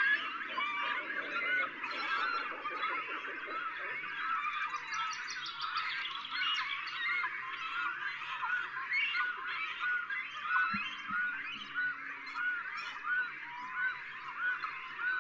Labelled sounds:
Great Cormorant (Phalacrocorax carbo)